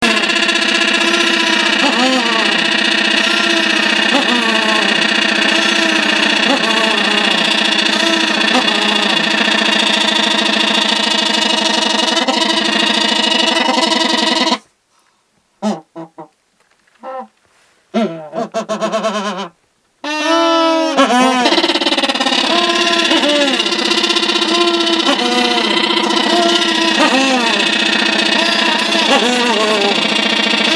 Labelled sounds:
Grey Petrel (Procellaria cinerea)
- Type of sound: call
- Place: Gough Island, Tristan da Cunha archipelago, United Kingdom
- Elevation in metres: 500
- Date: 2016-03-05 21:30
- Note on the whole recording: Two or three adults calling from the same chambre/burrow system. Recorded a few weeks before egg laying starts. Most birds (90%) do not occupy the burrows during the day at this time (early March). Returning after dark to nest build and defend burrows